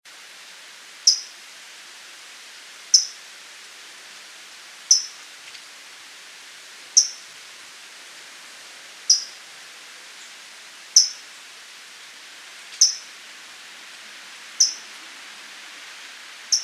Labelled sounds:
Flavescent Warbler (Myiothlypis flaveola)
- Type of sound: call
- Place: Guacuri, Itupeva, São Paulo, Brazil
- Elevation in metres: 750
- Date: 2014-07-06 12:30